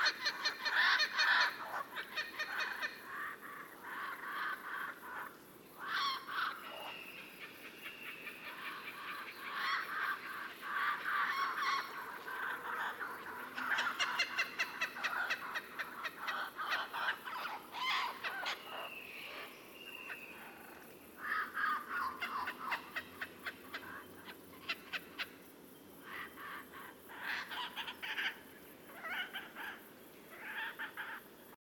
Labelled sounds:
Laughing Kookaburra (Dacelo novaeguineae)
- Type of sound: call